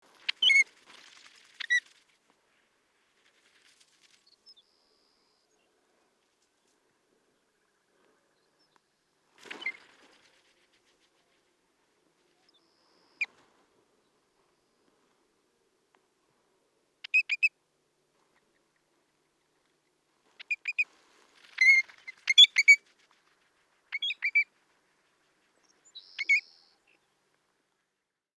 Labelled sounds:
American Golden Plover (Pluvialis dominica)
- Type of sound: alarm call
- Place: Nome, Nome Census Area, Alaska, United States
- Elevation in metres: 0
- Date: 2017-06-06 06:55
- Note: One pair